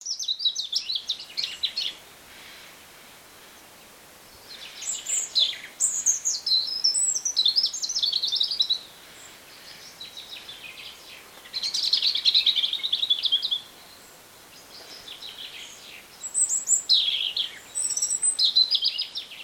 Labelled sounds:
European Robin (Erithacus rubecula)
- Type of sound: song
- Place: Hlapa, Dobrinj, island Krk, Croatia
- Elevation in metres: 100
- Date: 2023-02-18 08:00